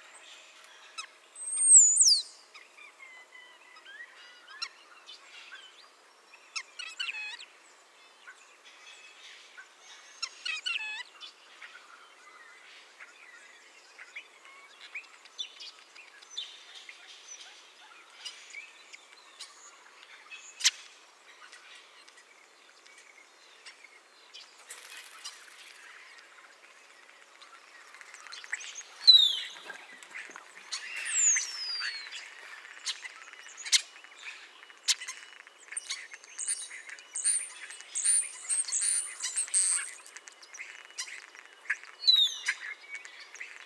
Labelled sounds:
Common Starling (Sturnus vulgaris)
- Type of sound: song